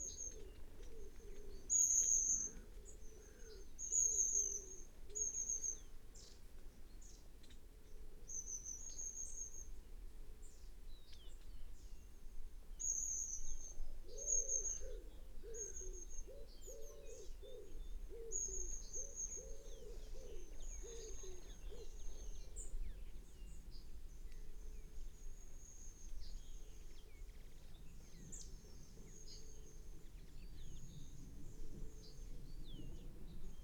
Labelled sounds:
Long-tailed Tit (Aegithalos caudatus)
- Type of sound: call
- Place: Ryedale District (near West Lutton), North Yorkshire, England, United Kingdom
- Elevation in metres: 90
- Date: 2016-08-02 06:47